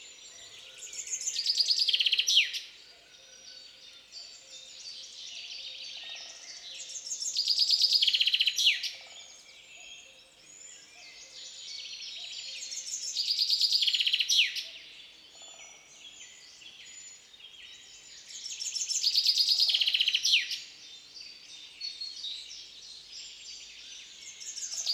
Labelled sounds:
Common Chaffinch (Fringilla coelebs)
- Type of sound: song